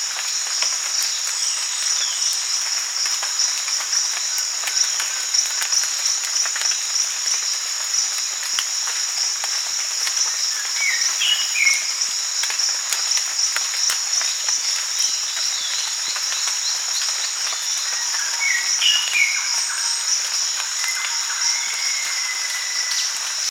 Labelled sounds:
Red-crowned Ant Tanager (Habia rubica)
- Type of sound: song